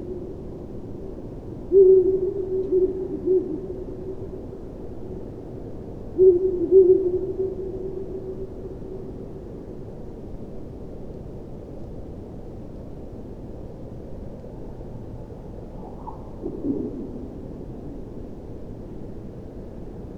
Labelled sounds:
Ural Owl (Strix uralensis)
- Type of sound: song